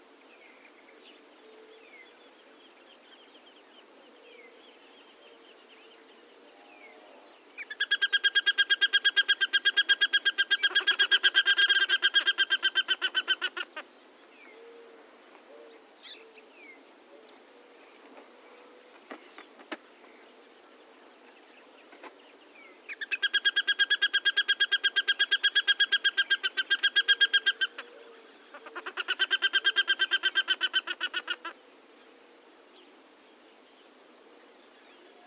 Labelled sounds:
Aplomado Falcon (Falco femoralis)
- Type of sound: alarm call